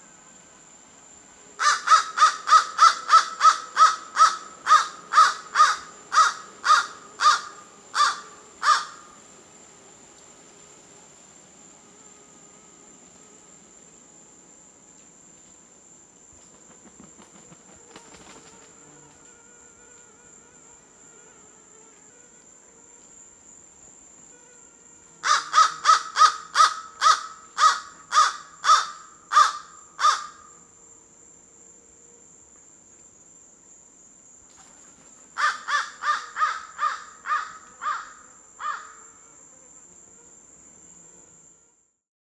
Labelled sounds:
American Crow (Corvus brachyrhynchos)